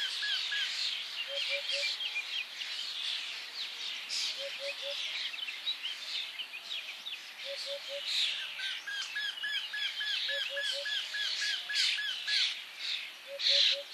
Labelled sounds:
Eurasian Wryneck (Jynx torquilla)
- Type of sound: song